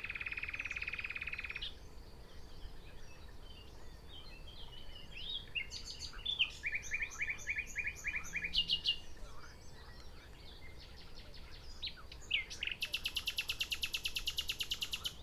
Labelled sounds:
Common Nightingale (Luscinia megarhynchos)
- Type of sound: song